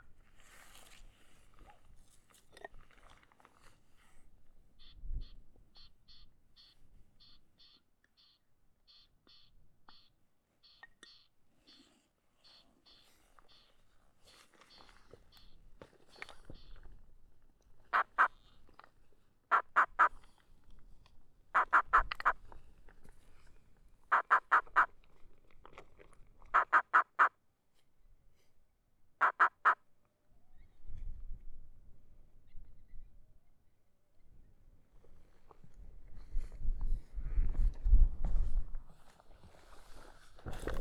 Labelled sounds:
Wilson's Storm Petrel (Oceanites oceanicus)
- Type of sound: song at night during breeding season. Individual singing under a rock. At least